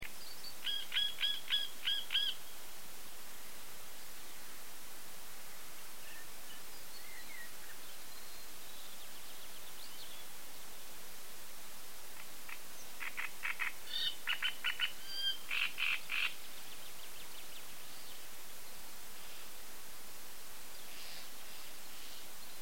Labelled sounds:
Great Reed Warbler (Acrocephalus arundinaceus)
- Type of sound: song
- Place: Purkebolvatnet, Austrheim, Hordaland, Norway
- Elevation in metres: 5
- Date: 2012-05-24 19:00